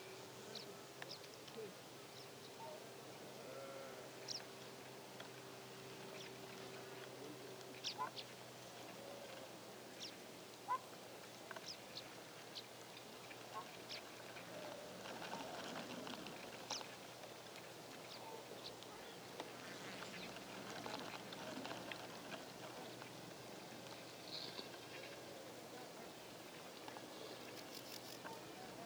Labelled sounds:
Blyth's Pipit (Anthus godlewskii)
- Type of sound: flight call, nocturnal flight call
- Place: Ögiy, Ulziit, Arkhangai, Mongolia
- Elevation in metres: 1300
- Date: 2022-09-09 06:00